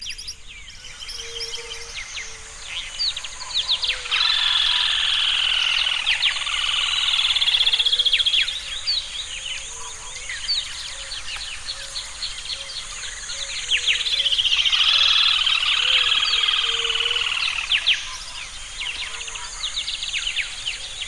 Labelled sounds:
Rusty-flanked Crake (Laterallus levraudi)
- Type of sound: song
- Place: Canoabo area, Carabobo, Venezuela
- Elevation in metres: 200
- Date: 1996-07-22 10:00
- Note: ID certainty 100%. (Archiv. tape 46 side A track 9 seq. A)